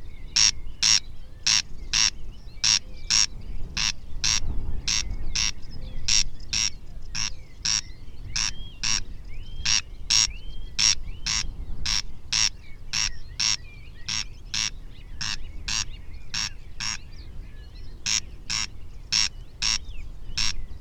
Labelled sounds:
Corn Crake (Crex crex)
- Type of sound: song